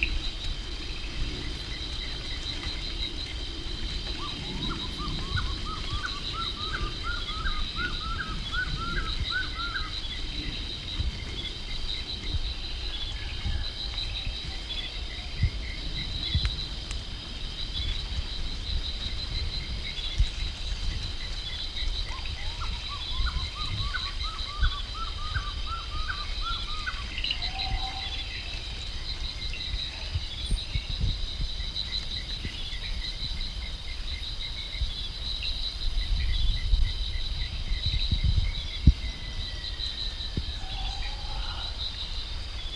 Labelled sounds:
Lyre-tailed Nightjar (Uropsalis lyra)
- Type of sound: song